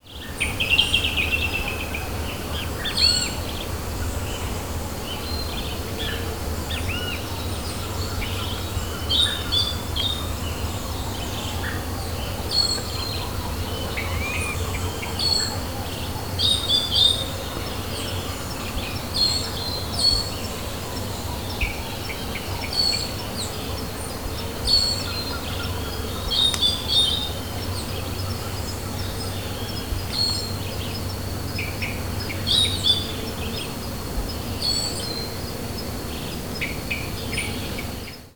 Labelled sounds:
Blacksmith Thrush (Turdus subalaris)
- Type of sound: song
- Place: Mata do vira-folha, Ipeúna, São Paulo, Brazil
- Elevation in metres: 650
- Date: 2019-09-15 07:32